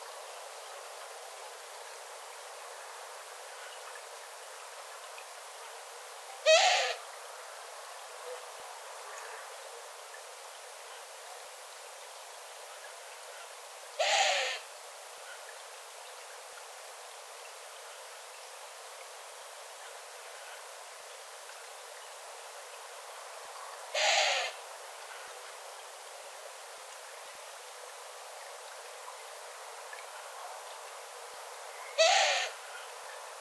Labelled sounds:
Long-eared Owl (Asio otus)
- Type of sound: call